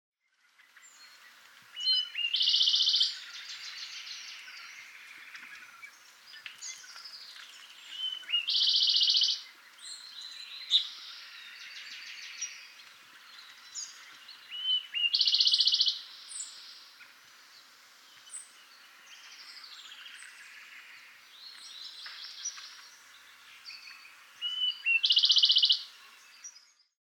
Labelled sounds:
Cinnamon Bracken Warbler (Bradypterus cinnamomeus)
- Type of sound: song
- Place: Harenna Forest, Ethiopia
- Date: 2015-12-12 9:00